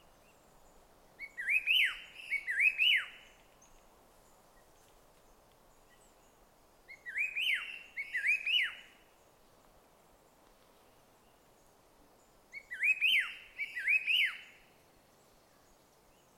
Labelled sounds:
Brown-capped Laughingthrush (Trochalopteron austeni)
- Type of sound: song